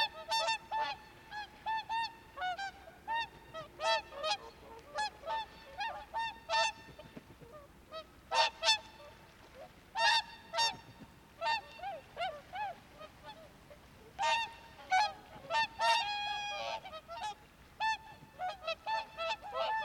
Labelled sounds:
Whooper Swan (Cygnus cygnus)
- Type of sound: call